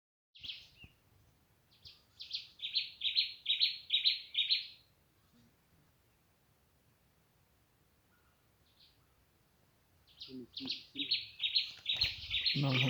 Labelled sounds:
Evergreen Forest Warbler (Bradypterus lopezi)
- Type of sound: song
- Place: Magamba, west usambara, Tanzania
- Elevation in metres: 1700
- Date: 2019-07-20
- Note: Habitat:dense montane forest